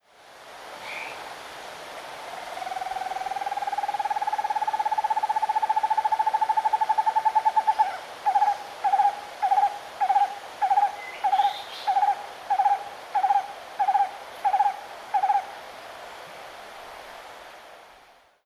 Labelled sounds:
Brown-headed Barbet (Psilopogon zeylanicus)
- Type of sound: call
- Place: Chinnar; Idukki, Kerala, India
- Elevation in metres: 500
- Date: 2015-09-20 08:00